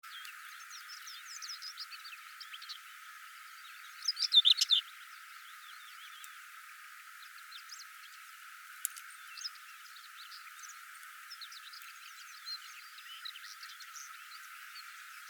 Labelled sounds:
Common Whitethroat (Curruca communis)
- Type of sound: song
- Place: Novocheboksarsk, gorod Novocheboksarsk, Chuvash Republic, Russian Federation
- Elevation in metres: 60
- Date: 2014-05-27 09:30